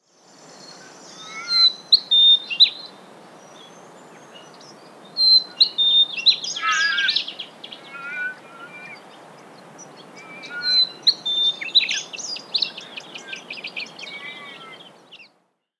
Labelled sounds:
Western Bristlebird (Dasyornis longirostris)
- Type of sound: song
- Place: Arpenteur Nature Reserve, Cheynes Beach, Western Australia, Australia
- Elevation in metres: 30
- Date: 2017-07-27 07:30